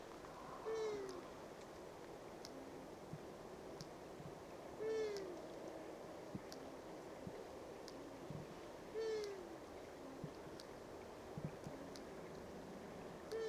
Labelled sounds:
Long-eared Owl (Asio otus)
- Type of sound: song
- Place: Villepreux, Yvelines, Île-de-France, France
- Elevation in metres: 80
- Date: 2020-04-01 02:30